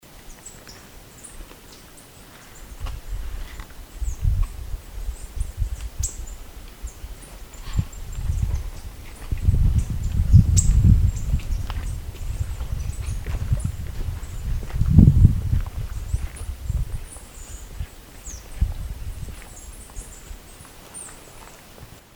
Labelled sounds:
Grey-hooded Bush Tanager (Cnemoscopus rubrirostris)
- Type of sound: song
- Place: Farallones de Medina (Cundinamarca), Colombia
- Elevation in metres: 1900
- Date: 2011-02-06 08:00